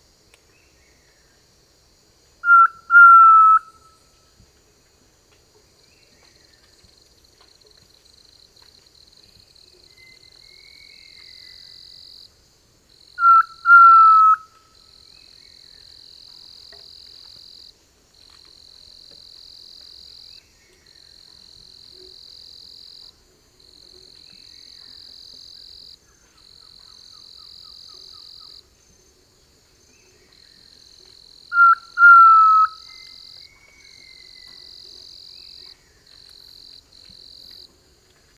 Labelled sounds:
Ochre-striped Antpitta (Grallaria dignissima)
- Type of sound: song